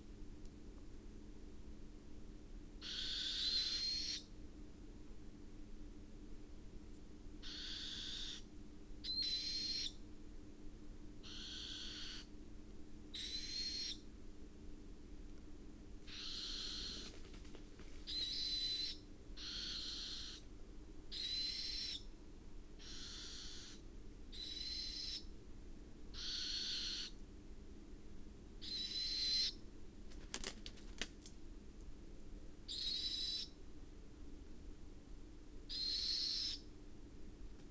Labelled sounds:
Little Owl (Athene noctua)
- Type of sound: call